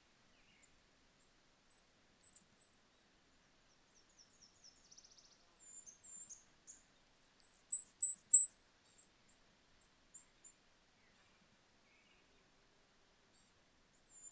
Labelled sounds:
Cape May Warbler (Setophaga tigrina)
- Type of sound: song